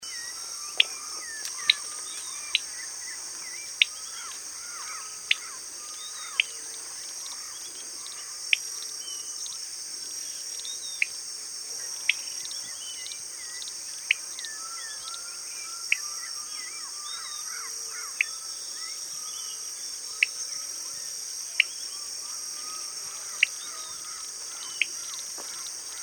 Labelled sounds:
Black-backed Water Tyrant (Fluvicola albiventer)
- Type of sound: call
- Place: Miranda, MS. Refúgio da Ilha, Brazil
- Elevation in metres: 110
- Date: 2013-10-11 17:15
- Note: in wet area beside levée with pasture on both sides